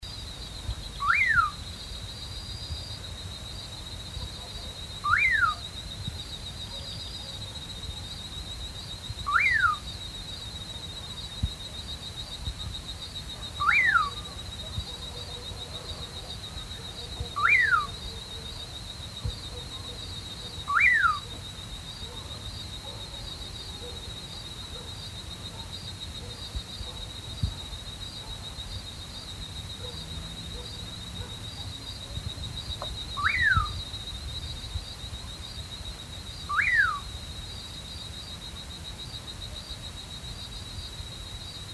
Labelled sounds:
Pauraque (Nyctidromus albicollis)
- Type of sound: song
- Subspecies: albicollis
- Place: Azuay: upper Yunguilla Valley, Ecuador
- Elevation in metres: 1650
- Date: 2012-03-08 21:35
- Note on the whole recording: Semi-humid bushy slope with patches of humid forest